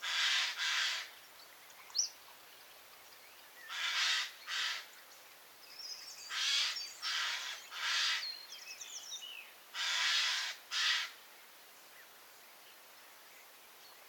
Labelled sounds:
Eurasian Jay (Garrulus glandarius)
- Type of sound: call